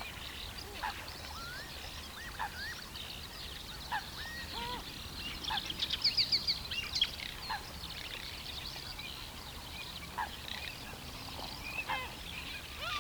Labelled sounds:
Eurasian Teal (Anas crecca)